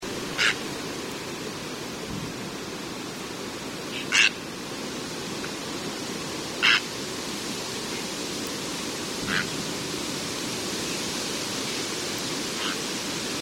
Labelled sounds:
Purple Heron (Ardea purpurea)
- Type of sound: flight call
- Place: Embassament d'Utxesa-Secà, Segrià, Catalunya, Spain
- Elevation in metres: 150
- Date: 2022-08-29 20:30